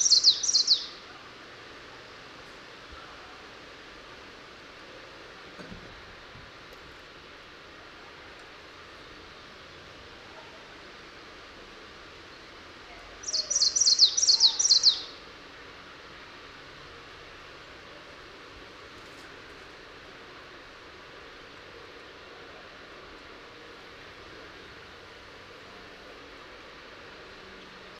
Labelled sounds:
Greenish Warbler (Phylloscopus trochiloides)